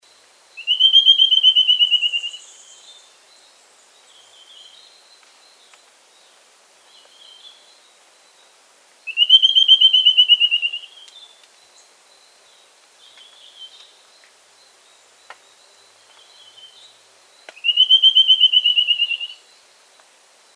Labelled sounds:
Slaty-crowned Antpitta (Grallaricula nana)
- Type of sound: song
- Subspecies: occidentalis
- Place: Cabañas San Isidro, Cosanga, Napo, Ecuador
- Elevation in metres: 2100
- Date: 2001-11-12 07:00
- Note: Subspecies updated based on Donegan (2008), which is why the ID was discussed